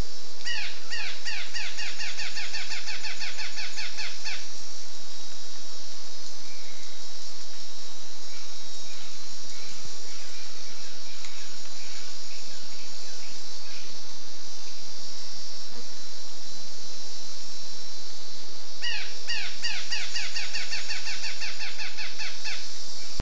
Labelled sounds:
Grey-hooded Flycatcher (Mionectes rufiventris)
- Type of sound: song